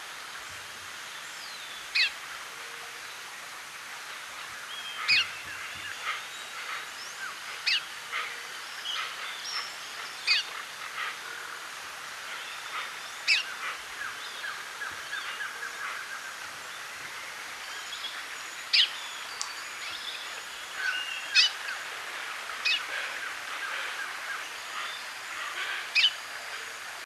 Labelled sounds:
Crimson-fronted Cardinal (Paroaria baeri)
- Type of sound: call